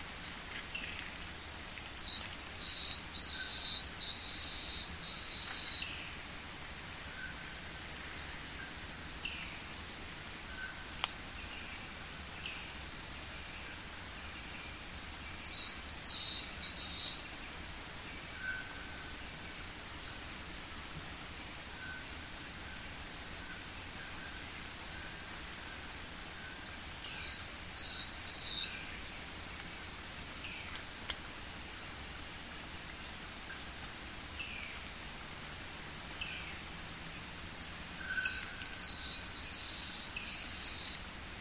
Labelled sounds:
Scaled Antbird (Drymophila squamata)
- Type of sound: song